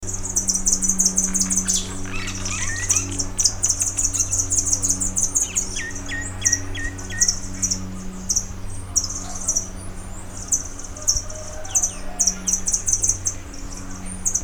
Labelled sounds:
Red Fody (Foudia madagascariensis)
- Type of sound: call, song
- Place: Antananarivo, Analamanga, Faritanin' Antananarivo, Madagascar
- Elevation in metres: 1300
- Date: 2021-01-02 08:20
- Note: faster call